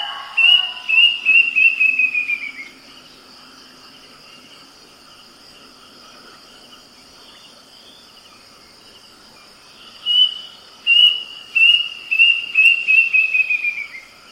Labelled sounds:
Plaintive Cuckoo (Cacomantis merulinus)
- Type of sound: song